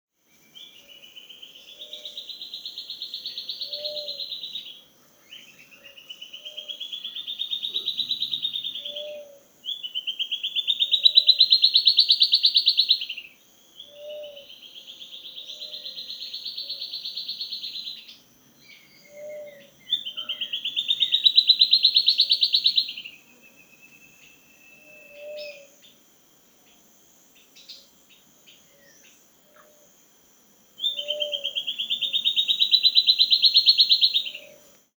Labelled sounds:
Silvered Antbird (Sclateria naevia)
- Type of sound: song
- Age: adult
- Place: Meerzorg, Meerzorg, Commewijne, Suriname
- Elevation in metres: 10
- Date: 2020-11-22 09:00